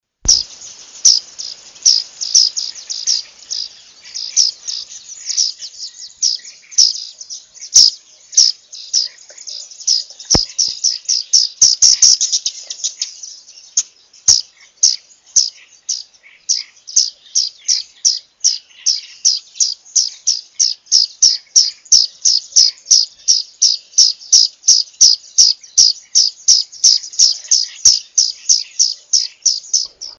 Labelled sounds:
Cardinal Quelea (Quelea cardinalis)
- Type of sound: call
- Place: South Luangwa National Park Home, Zambia
- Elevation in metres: 510
- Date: 2006-01-29 06:00